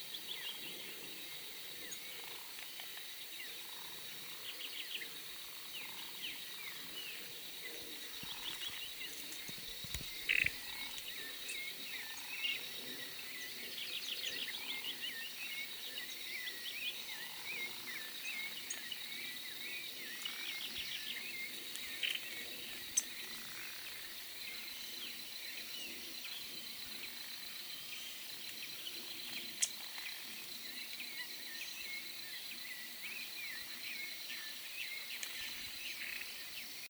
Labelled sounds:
Masked Yellowthroat (Geothlypis aequinoctialis)
- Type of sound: song